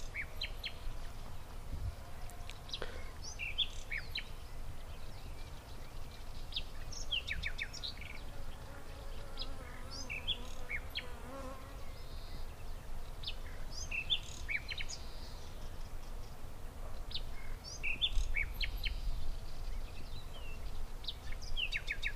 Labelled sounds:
Common Nightingale (Luscinia megarhynchos)
- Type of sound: song